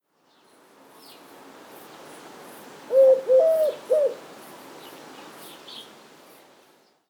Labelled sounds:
Eurasian Collared Dove (Streptopelia decaocto)
- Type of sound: song
- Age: adult
- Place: Gmina Krzemieniewo (near Bojanice), leszczyński, Wielkopolskie, Poland
- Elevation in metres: 100
- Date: 2021-08-09 07:00
- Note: Countryside. ME 66, Tascam DR-100 MK III